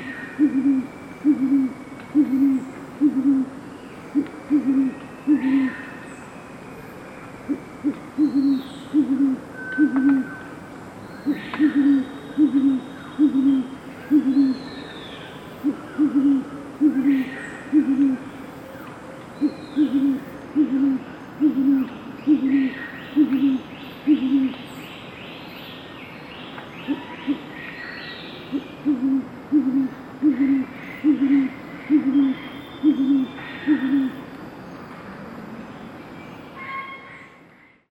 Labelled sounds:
Zoe's Imperial Pigeon (Ducula zoeae)
- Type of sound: song